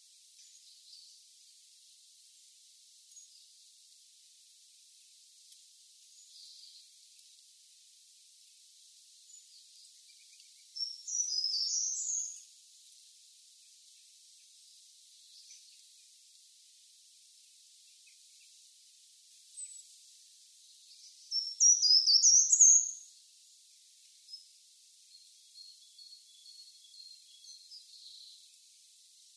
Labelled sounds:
Short-toed Treecreeper (Certhia brachydactyla)
- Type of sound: song